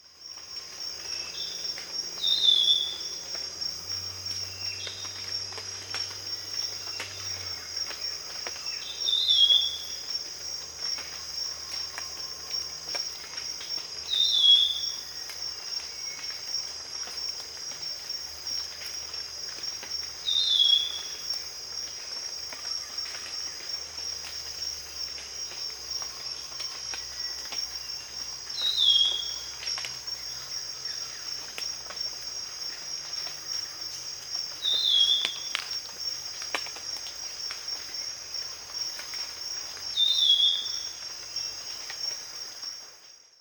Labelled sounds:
Bornean Black-capped Babbler (Pellorneum capistratoides)
- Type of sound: song
- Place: Lower Kinabatangan River, Sabah, Borneo, Malaysia
- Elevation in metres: 10
- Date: 2012-11-12 08:30